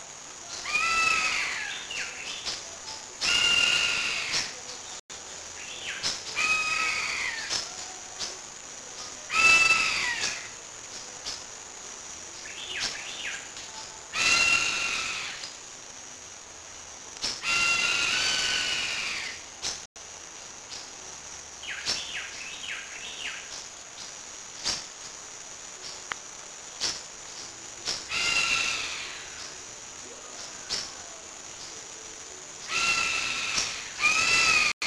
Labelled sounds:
Black Caracara (Daptrius ater)